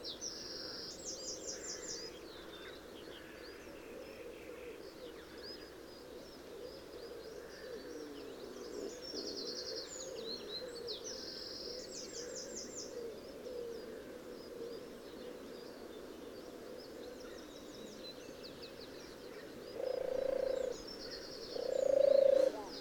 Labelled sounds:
European Turtle Dove (Streptopelia turtur)
- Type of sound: song